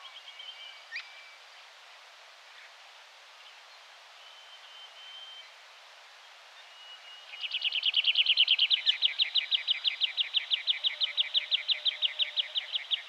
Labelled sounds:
White-winged Triller (Lalage tricolor)
- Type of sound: song